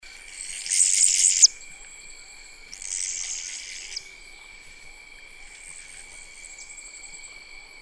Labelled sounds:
Greater Sooty Owl (Tyto tenebricosa)
- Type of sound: call?
- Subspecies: arfaki
- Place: Garden House, Arfak Mountains, Papua, Indonesia
- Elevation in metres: 1800
- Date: 2009-07-14 20:00
- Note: from a flying bird